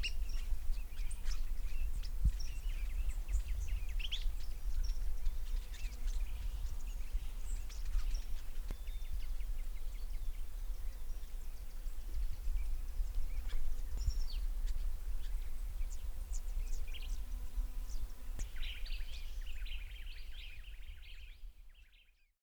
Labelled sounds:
Sulphur-throated Finch (Sicalis taczanowskii)
- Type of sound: flight call